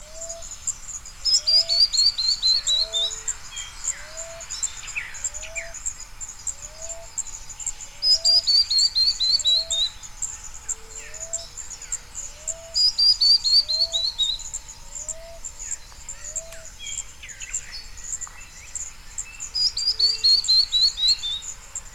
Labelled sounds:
Tropical Gnatcatcher (Polioptila plumbea)
- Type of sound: song
- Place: Peninsula de Araya, Sucre, Venezuela
- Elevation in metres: 0
- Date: 2003-07-28 06:00
- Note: ID certainty 100%. (Archiv. tape 172 side B track 12 seq. A)